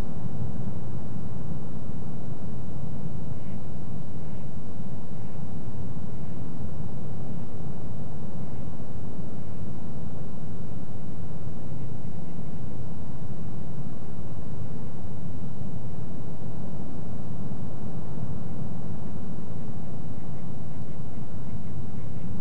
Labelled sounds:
Mallard (Anas platyrhynchos)
- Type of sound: nocturnal flight call